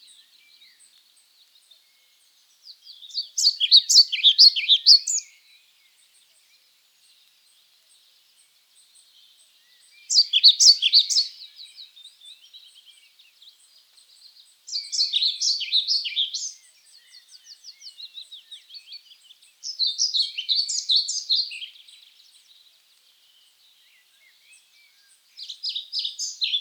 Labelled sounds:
European Pied Flycatcher (Ficedula hypoleuca)
- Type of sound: song